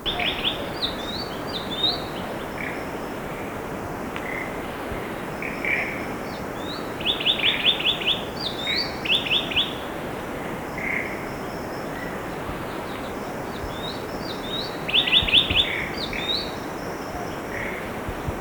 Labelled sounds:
Greyish-crowned Leafbird (Chloropsis lazulina)
- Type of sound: song
- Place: Bach Ma National Park, Vietnam
- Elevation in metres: 1000
- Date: 2000-04-27